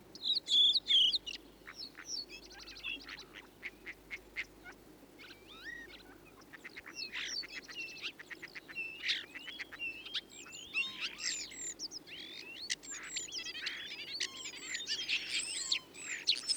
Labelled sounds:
Common Starling (Sturnus vulgaris)
- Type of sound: song
- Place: Krondiket, Falun, Sweden
- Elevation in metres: 220
- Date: 1979-04-27 04:30
- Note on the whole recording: Song with a lot of mimicry from the top of a birch in a garden. Light rain, +3 degrees. (Old tape recording.)